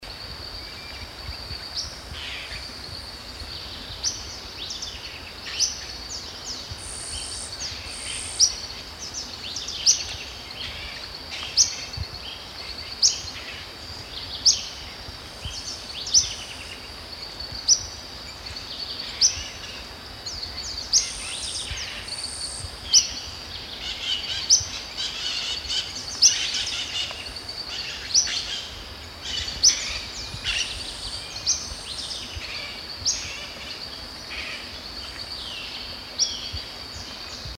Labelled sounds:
Olive-faced Flatbill (Tolmomyias viridiceps)
- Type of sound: call
- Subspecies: viridiceps
- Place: Zamora-Chinchipe: 'Cabañas Yankuam' 2 km S Las Orchideas, Nangaritza Valley, Ecuador
- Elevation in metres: 930
- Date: 2007-04-01 07:35